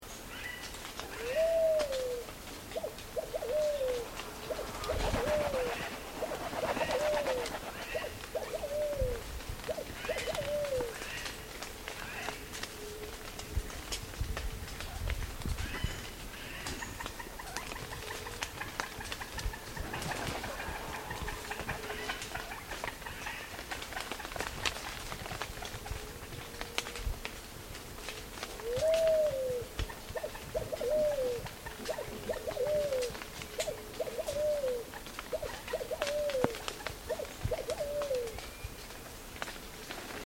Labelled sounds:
Red-billed Pigeon (Patagioenas flavirostris)
- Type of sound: song
- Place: Estacion biologica de Chamela, Jalisco, Mexico
- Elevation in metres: 60
- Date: 2013-01-30 08:30